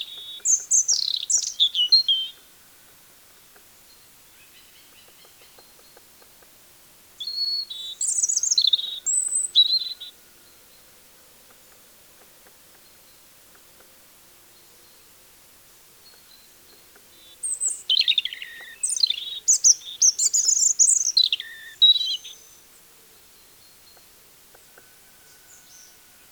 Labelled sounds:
European Robin (Erithacus rubecula)
- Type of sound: song